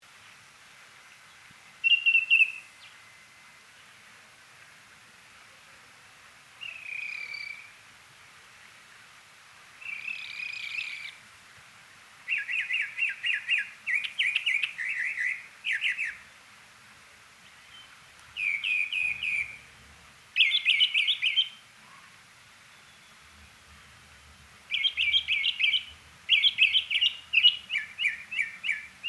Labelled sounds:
Northern Mockingbird (Mimus polyglottos)
- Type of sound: imitation, song, mimicry/imitation
- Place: Hidden Beaches, Blythe, Riverside County, California, United States
- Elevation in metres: 80
- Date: 2020-04-02 09:00